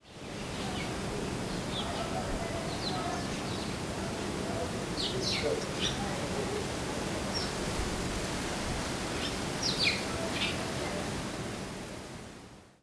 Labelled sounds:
House Sparrow (Passer domesticus)
- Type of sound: alarm call, call, flight call
- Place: Luz de Tavira (near Luz (Luz de Tavira)), Tavira, Faro, Portugal
- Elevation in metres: 40
- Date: 2023-08-09 01:42